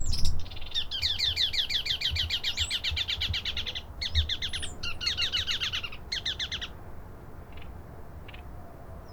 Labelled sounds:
Silvery-throated Spinetail (Synallaxis subpudica)
- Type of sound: call, song
- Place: Reserva Natural Parque Jaime Duque, Colombia
- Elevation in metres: 2700
- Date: 2019-03-17 09:00